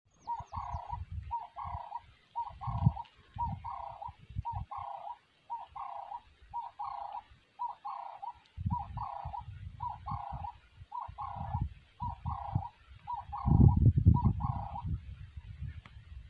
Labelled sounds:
Ring-necked Dove (Streptopelia capicola)
- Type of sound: song
- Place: Kuku, Loitokitok, near kuku mix secondary school, Kenya
- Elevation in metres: 1500
- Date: 2020-08-13 15:20
- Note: singing on telephone line